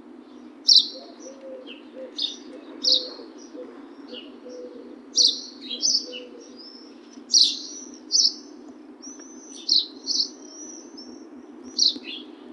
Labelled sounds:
House Sparrow (Passer domesticus)